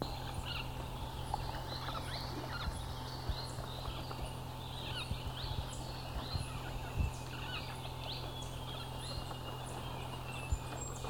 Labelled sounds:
Scaly-naped Amazon (Amazona mercenarius)
- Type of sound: song
- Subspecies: canipalliata
- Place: Bellavista Cloud Forest Lodge, Pichincha, Ecuador
- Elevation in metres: 2200
- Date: 2001-05-03 08:30